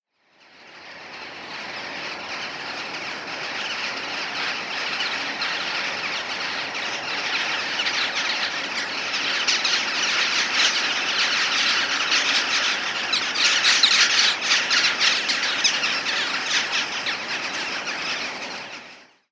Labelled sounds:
Western Jackdaw (Coloeus monedula)
- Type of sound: call
- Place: Umeå stad, Västerbottens län, Sweden
- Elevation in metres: 10
- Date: 2021-10-25 11:00